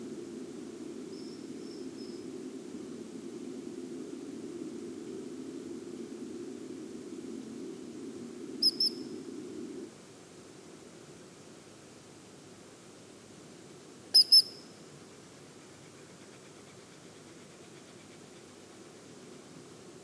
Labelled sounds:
Eurasian Coot (Fulica atra)
- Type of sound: nocturnal flight call
- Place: Arrondissement de Nivelles (near Orp-Jauche), Brabant Wallon, Région Wallonne, Belgium
- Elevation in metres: 100
- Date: 2023-02-12 00:47